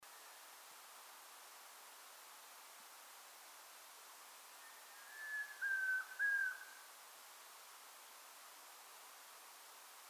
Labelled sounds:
Chestnut-crowned Antpitta (Grallaria ruficapilla)
- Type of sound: song
- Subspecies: perijana
- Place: Manaure, Cesar, Colombia
- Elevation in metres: 2300
- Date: 2022-11-11 14:47